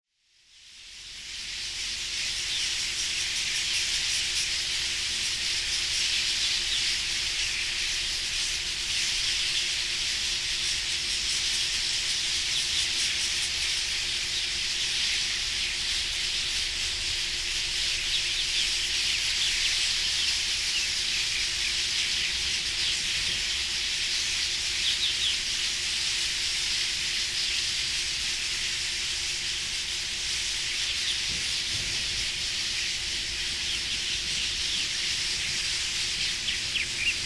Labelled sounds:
Purple Martin (Progne subis)
- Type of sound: call
- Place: Near Roger Rd/Campbell Ave, Tucson, Pima County, Arizona, United States
- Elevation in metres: 700
- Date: 2012-08-28 19:25
- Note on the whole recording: Calls from hundreds of a birds in a single small walnut tree in an urban neighborhood at dusk. This is a stero recording, taken with the built-in mics on the Edirol. I did some minor filtering to mitigate a nearby air conditioning unit